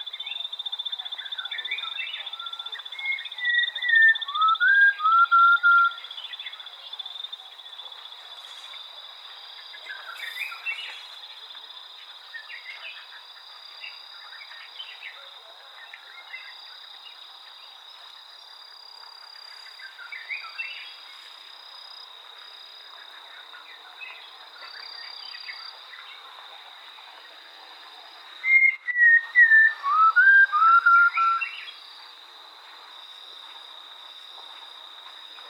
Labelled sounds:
Blue-shouldered Robin-Chat (Cossypha cyanocampter)
- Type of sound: song